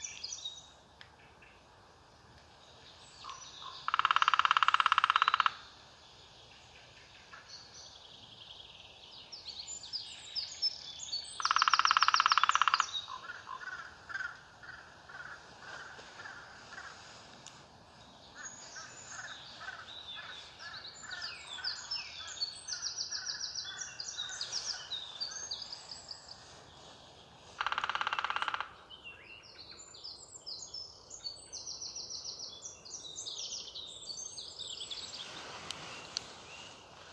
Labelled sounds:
Lesser Spotted Woodpecker (Dryobates minor)
- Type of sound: drumming